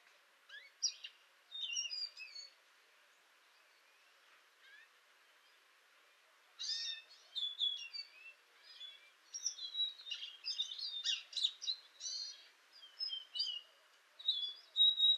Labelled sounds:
Lesser Goldfinch (Spinus psaltria)
- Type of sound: song